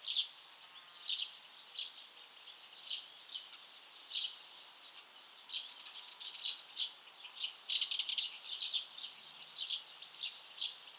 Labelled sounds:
Eurasian Tree Sparrow (Passer montanus)